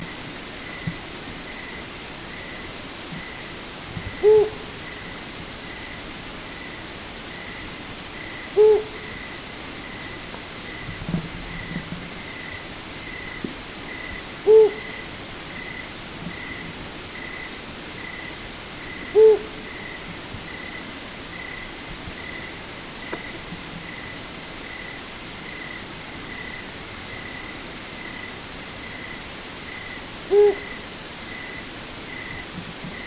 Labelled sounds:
Flammulated Owl (Psiloscops flammeolus)
- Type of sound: call
- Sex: male
- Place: Islip Saddle, San Gabriel Mountains, Los Angeles County, California, United States
- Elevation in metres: 2000
- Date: 2017-07-14 22:31
- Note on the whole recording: Male territorial sounds recorded in a forest dominated by white fir and Jeffrey pine between Islip Saddle and Cortelyou Spring. There are also some sugar pines in the area. Equipment: Sony PCM-M10 recorder, Sennheiser ME62 microphone, and a Telinga 22 inch parabola. Edits to the file: normalized to -3 dB. Some trimming